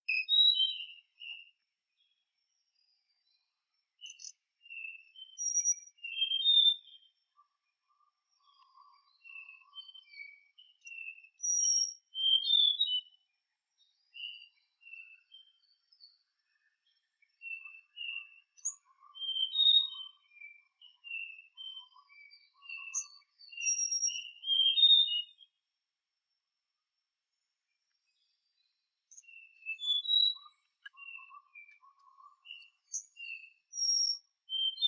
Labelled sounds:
Grey-chested Jungle Flycatcher (Cyornis umbratilis)
- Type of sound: song
- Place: Kalimantan; Barito Ulu, Indonesia
- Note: Previously published on AVoCet as AV4311. Certainty: not specifically indicated; recordist normally sees birds recorded and indicates if any question. GPS: IBA centroid. noise reduction